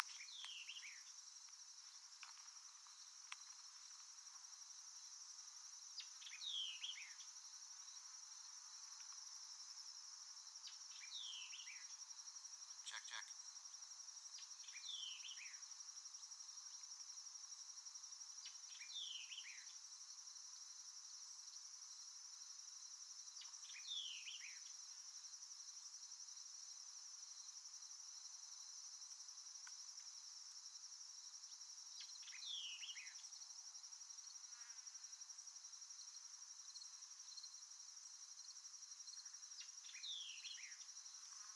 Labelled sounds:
White-eyed Vireo (Vireo griseus)
- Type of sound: song
- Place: Sandy Hook, Monmouth Co., NJ, United States
- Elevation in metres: 0
- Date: 2022-09-03 08:00